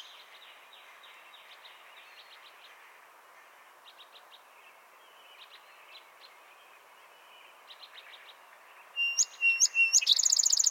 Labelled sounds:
Song Sparrow (Melospiza melodia)
- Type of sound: song